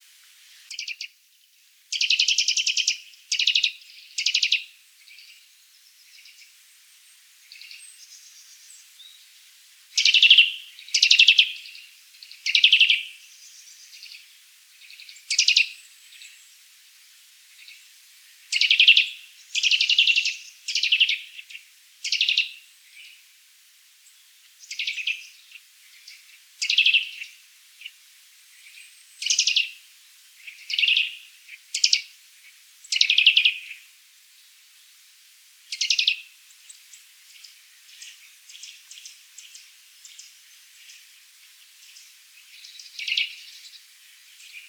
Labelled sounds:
Eurasian Nuthatch (Sitta europaea)
- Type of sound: alarm call
- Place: Roccatederighi, Grosseto, Italy
- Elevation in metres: 500
- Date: 2007-01-16 11:00